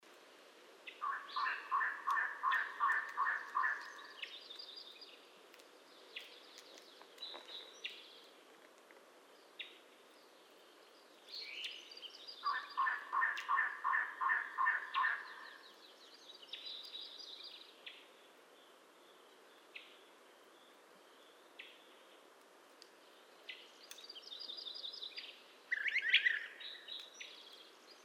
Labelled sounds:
Elegant Trogon (Trogon elegans)
- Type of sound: call
- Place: South Fork Cave Creek Canyon, Chiricahua Mountains, Cochise County, Arizona, United States
- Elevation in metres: 1500
- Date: 2015-05-21 07:32
- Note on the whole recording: individual no 1 recorded on this date